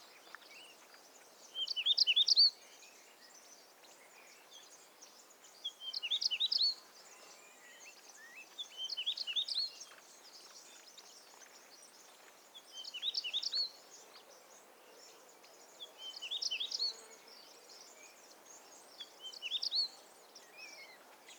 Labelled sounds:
Grey Bush Chat (Saxicola ferreus)
- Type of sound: song
- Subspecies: ferreus
- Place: Mt. Victoria summit, Myanmar
- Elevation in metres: 3050
- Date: 2020-03-06 14:03